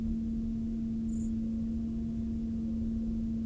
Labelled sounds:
Common Blackbird (Turdus merula)
- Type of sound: nocturnal flight call
- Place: Arrondissement de Carpentras (near Bédoin), Vaucluse, Provence-Alpes-Côte d'Azur, France
- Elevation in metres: 340
- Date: 2022-03-02 22:30